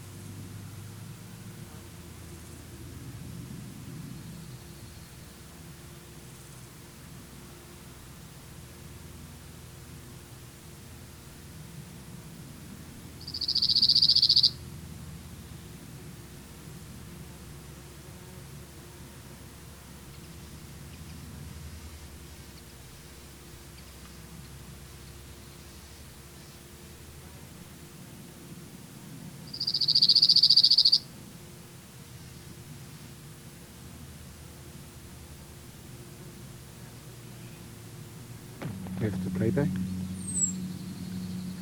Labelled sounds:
Cirl Bunting (Emberiza cirlus)